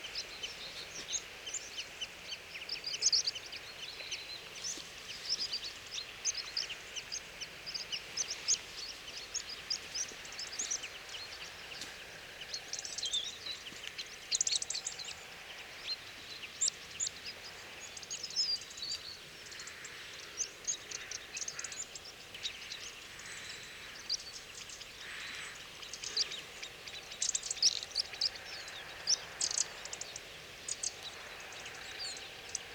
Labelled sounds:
Meadow Pipit (Anthus pratensis)
- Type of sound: flight call